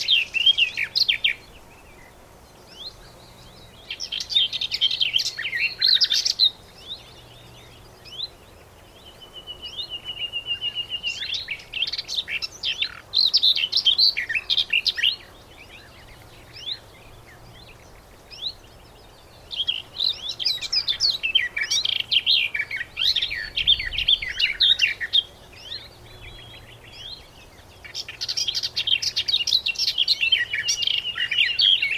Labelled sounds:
Garden Warbler (Sylvia borin)
- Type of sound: song